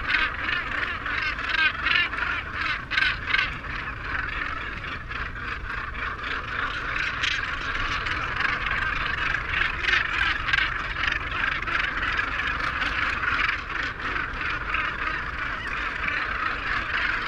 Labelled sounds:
Northern Gannet (Morus bassanus)